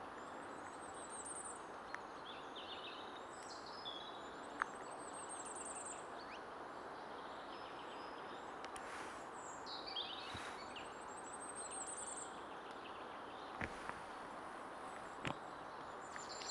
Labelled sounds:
Common Firecrest (Regulus ignicapilla)
- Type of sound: song
- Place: Gmina Kórnik (near Borówiec), Powiat poznański, Wielkopolskie, Poland
- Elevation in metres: 100
- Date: 2023-03-25 15:00